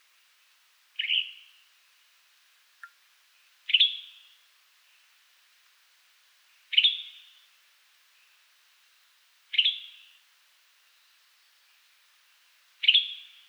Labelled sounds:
Western Tanager (Piranga ludoviciana)